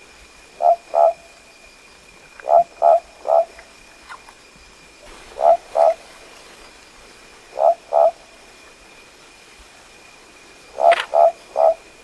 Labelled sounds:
Australian Boobook (Ninox boobook)